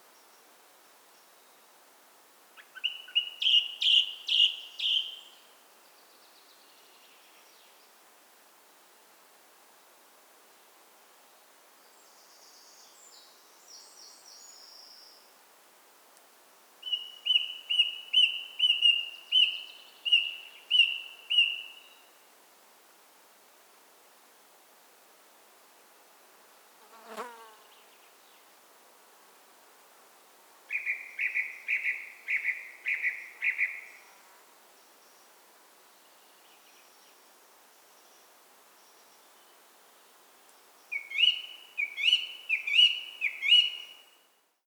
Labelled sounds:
Song Thrush (Turdus philomelos)
- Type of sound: song